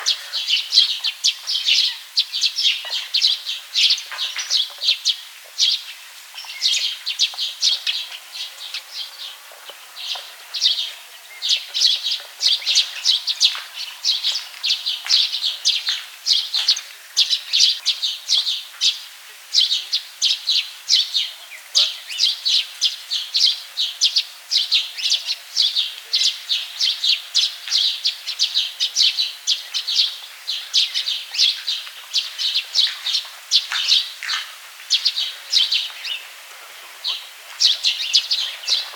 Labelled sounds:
Eurasian Tree Sparrow (Passer montanus)
- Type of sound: call, flight call, various calls
- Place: Vauvert, Gard, Languedoc-Roussillon, France
- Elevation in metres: 0
- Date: 2017-04-17 14:00